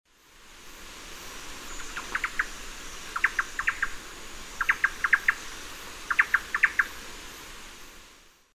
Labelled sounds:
Thrush-like Wren (Campylorhynchus turdinus)
- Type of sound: song
- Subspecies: hypostictus
- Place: Napo: Pacto Sumaco road, Ecuador
- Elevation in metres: 1305